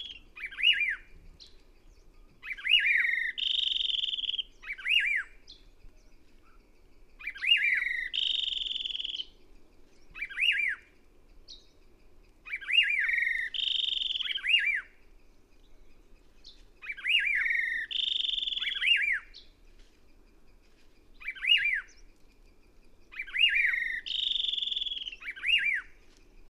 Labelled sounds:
Striped Laughingthrush (Trochalopteron virgatum)
- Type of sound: song